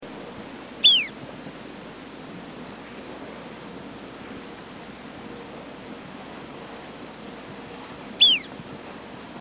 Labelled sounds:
Diademed Sandpiper-Plover (Phegornis mitchellii)
- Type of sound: call?
- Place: Marcopomacocha, Peru
- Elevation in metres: 4100
- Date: 2004-06-15